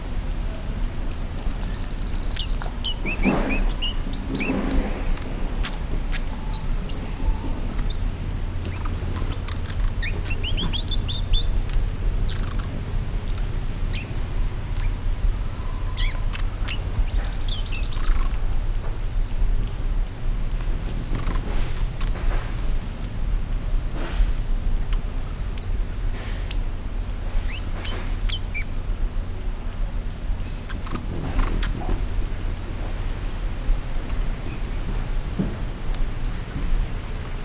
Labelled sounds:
Blue-chested Hummingbird (Polyerata amabilis)
- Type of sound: call, calls, song?
- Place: Canopy Tower, Panama
- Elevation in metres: 240
- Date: 2007-11-20